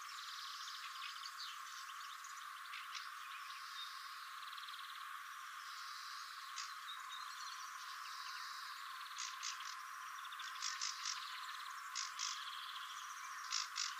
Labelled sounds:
Sedge Warbler (Acrocephalus schoenobaenus)